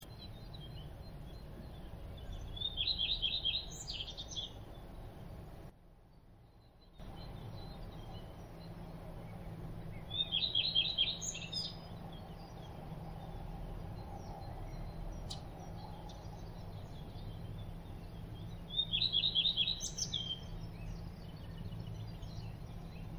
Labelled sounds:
Common Redstart (Phoenicurus phoenicurus)
- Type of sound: song
- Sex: male
- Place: Trent (near Sopramonte), Provincia di Trento, Trentino-Alto Adige, Italy
- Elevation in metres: 600
- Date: 2016-06-16 08:00